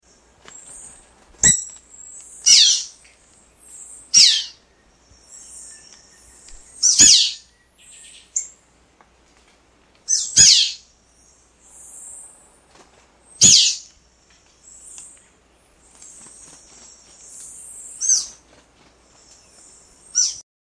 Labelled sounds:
Black-throated Grosbeak (Saltator fuliginosus)
- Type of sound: call
- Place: Reserva Ecológica de Guapiaçu, RJ, Brazil
- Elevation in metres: 800
- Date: 2006-08-02 11:48
- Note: Respsta ao play back, gravação feita na trilha verde da Reserva